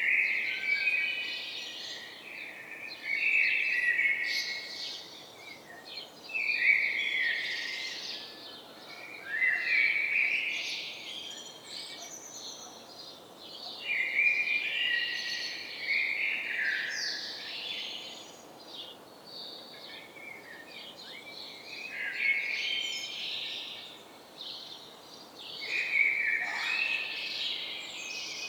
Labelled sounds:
Common Blackbird (Turdus merula)
- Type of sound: song